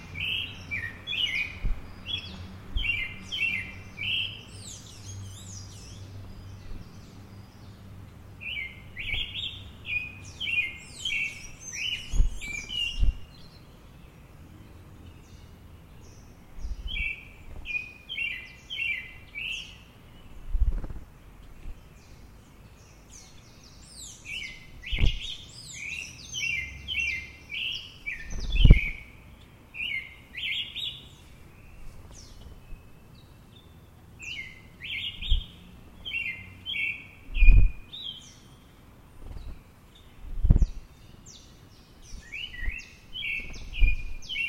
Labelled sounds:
Black-billed Thrush (Turdus ignobilis)
- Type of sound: dawn song